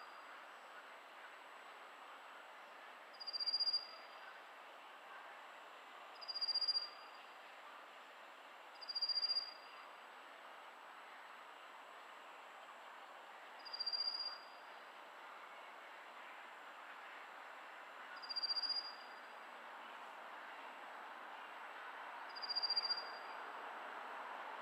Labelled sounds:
Rufous-faced Warbler (Abroscopus albogularis)
- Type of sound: song